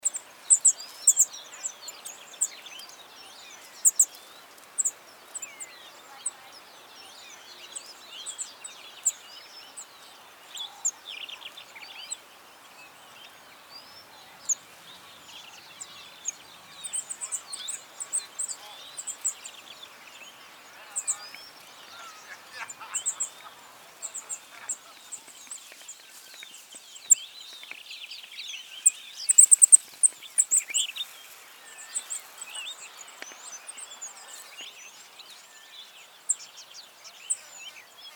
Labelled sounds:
Forest Canary (Crithagra scotops)
- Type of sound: call
- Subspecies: umbrosa
- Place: Kirstenbosch Botanical Garden, Cape Town, Western Cape, South Africa
- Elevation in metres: 130
- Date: 2019-10-17 12:19